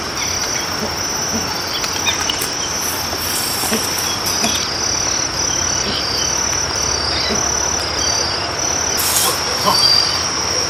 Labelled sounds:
Rufescent Tiger Heron (Tigrisoma lineatum)
- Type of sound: alarm call
- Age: adult
- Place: Setor Samambaia, mata seca, perto da UFG-Agronomia, Goiânia-Goiás, Brazil
- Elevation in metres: 750
- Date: 2020-03-05 7:34